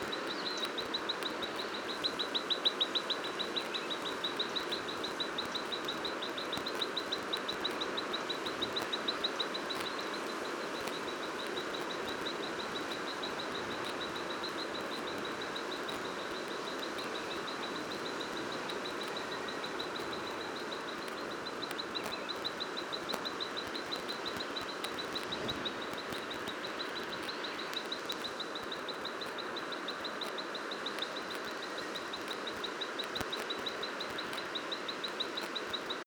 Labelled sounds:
Collared Bush Robin (Tarsiger johnstoniae)
- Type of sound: call